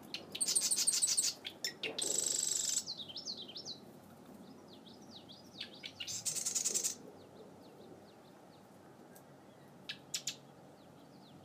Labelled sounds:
Marsh Wren (Cistothorus palustris)
- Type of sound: song